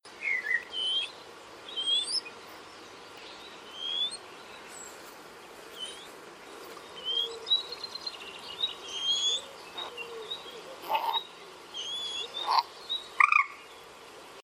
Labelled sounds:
Common Moorhen (Gallinula chloropus)
- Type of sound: begging call, call
- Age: juvenile
- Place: Arrondissement d'Épernay (near Épernay), Marne, Grand Est, France
- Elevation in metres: 70
- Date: 2022-05-24 11:00